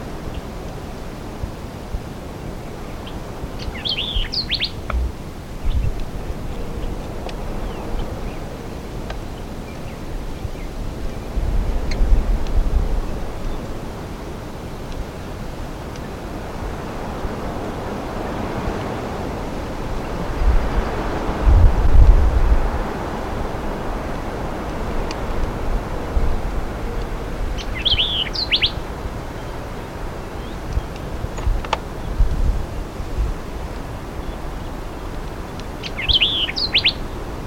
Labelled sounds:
White-eyed Vireo (Vireo griseus)
- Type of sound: song